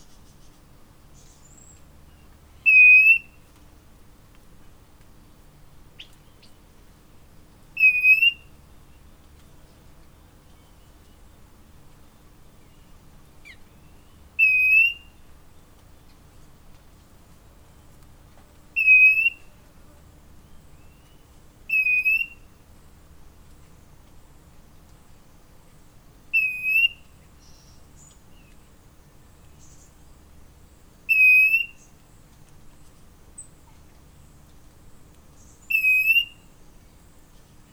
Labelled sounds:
Streaked Wren-Babbler (Gypsophila brevicaudata)
- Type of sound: song